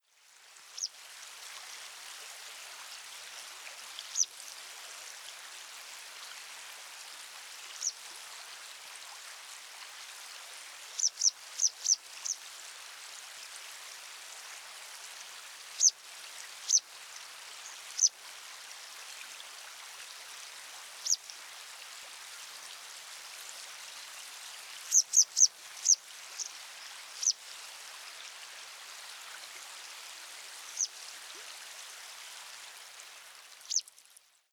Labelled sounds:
Citrine Wagtail (Motacilla citreola)
- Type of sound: call
- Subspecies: citreola
- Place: Rapti river at Sauraha, Nepal
- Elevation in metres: 180
- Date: 1987-01-11 14:00